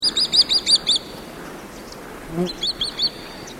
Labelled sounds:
Swallow-tailed Kite (Elanoides forficatus)
- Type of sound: call
- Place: Corani low, Cochabamba, Bolivia
- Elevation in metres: 2500
- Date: 1992-08-28
- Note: Several birds flying overhead